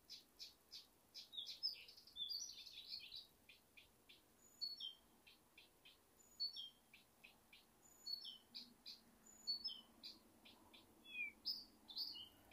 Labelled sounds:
Blyth's Reed Warbler (Acrocephalus dumetorum)
- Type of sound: song